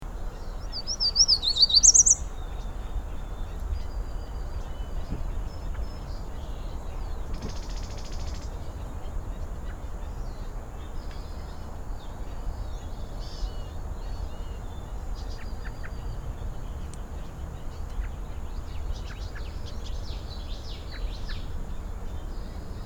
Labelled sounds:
American Yellow Warbler (Setophaga aestiva)
- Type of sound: song
- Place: Mx, Distrito Federal, Xochimilco, Mexico
- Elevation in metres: 2300
- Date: 2010-06-22